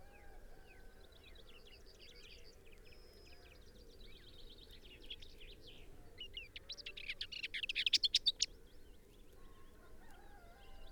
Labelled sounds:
Lesser Whitethroat (Curruca curruca)
- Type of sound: song